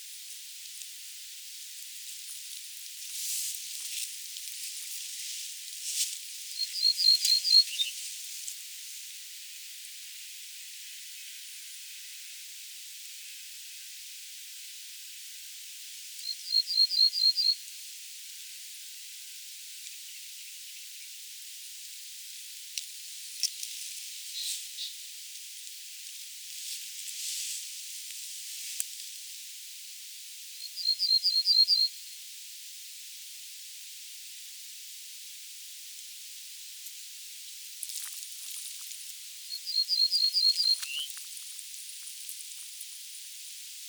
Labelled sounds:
Ortolan Bunting (Emberiza hortulana)
- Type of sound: song